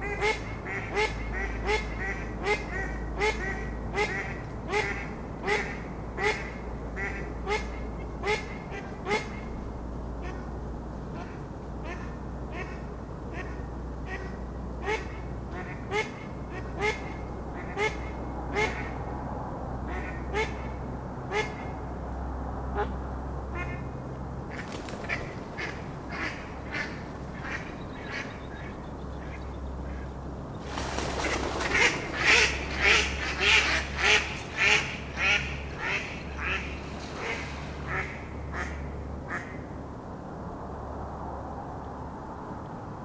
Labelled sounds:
Mallard (Anas platyrhynchos)
- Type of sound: call